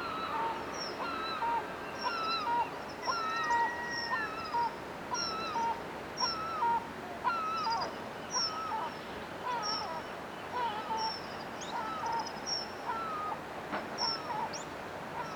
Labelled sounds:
European Herring Gull (Larus argentatus)
- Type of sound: nocturnal flight call